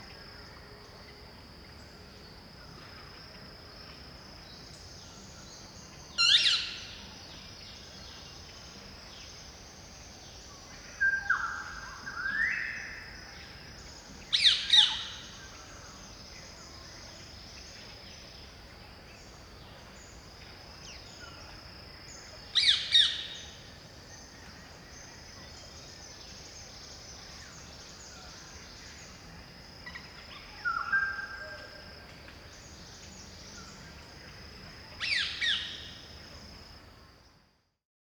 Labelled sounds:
Rose-ringed Parakeet (Psittacula krameri)
- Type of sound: call